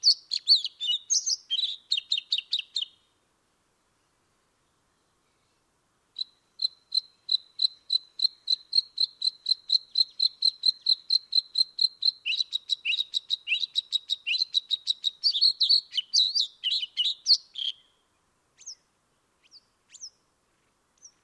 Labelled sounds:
Bluethroat (Luscinia svecica)
- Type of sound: song